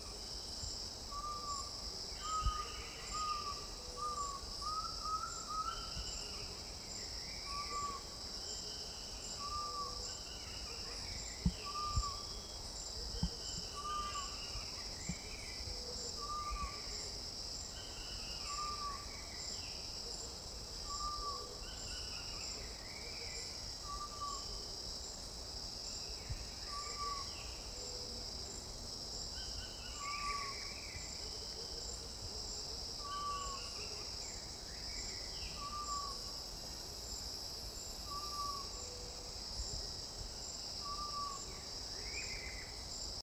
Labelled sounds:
Tawny-faced Quail (Rhynchortyx cinctus)
- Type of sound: song